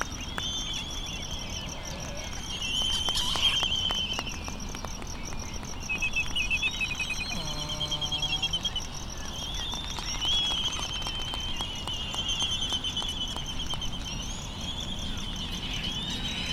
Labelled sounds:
Laysan Albatross (Phoebastria immutabilis)